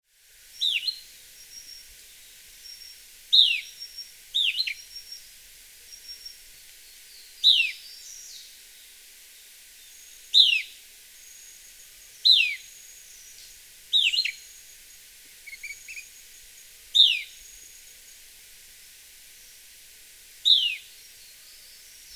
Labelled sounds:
Euler's Flycatcher (Lathrotriccus euleri)
- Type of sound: song
- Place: Lençóis, Bahia, Brazil
- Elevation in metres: 340
- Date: 2020-07-02 00:00